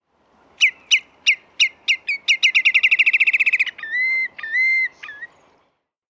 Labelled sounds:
Marsh Sandpiper (Tringa stagnatilis)
- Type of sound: call, song
- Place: Lillskärsudden, Västerbottens län, Sweden
- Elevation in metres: 0
- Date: 2021-05-14 21:30